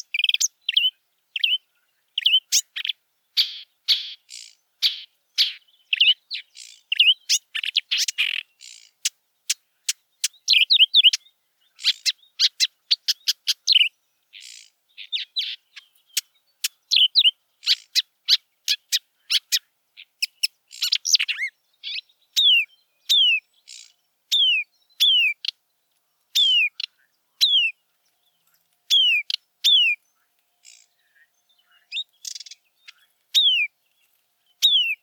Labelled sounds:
Marsh Warbler (Acrocephalus palustris)
- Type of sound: song